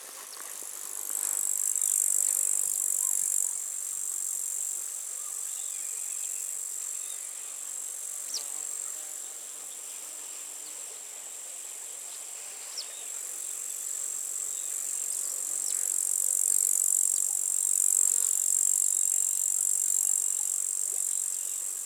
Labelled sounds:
Citrine Wagtail (Motacilla citreola)
- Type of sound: flight call
- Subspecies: citreola
- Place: Altanteel, Zereg, Khovd, Mongolia
- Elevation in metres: 1100
- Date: 2022-09-02 09:30